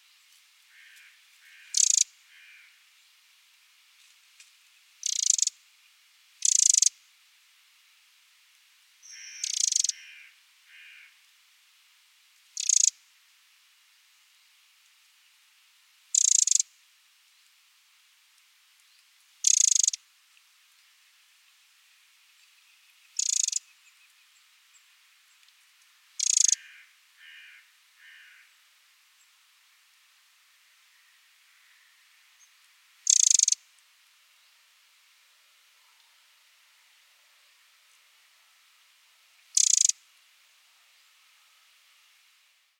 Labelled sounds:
Eurasian Wren (Troglodytes troglodytes)
- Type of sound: call